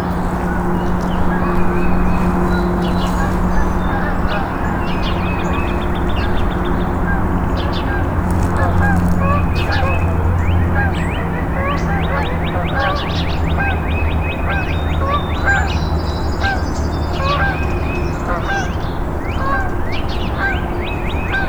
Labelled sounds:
Canada Goose (Branta canadensis)
- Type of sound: flight call
- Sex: female, male
- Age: adult
- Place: Yard, Croton, New York, United States
- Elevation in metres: 20
- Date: 2021-03-21 07:00
- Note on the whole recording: Flyover by small flock. I often hear geese commuting through here on late winter and spring mornings